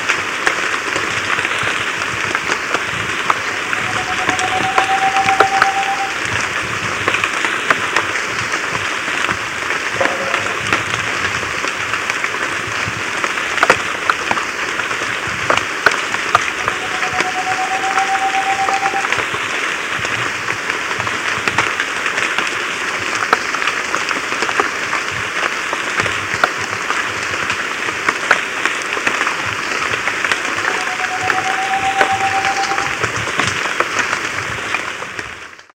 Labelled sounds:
Moustached Antpitta (Grallaria alleni)
- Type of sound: song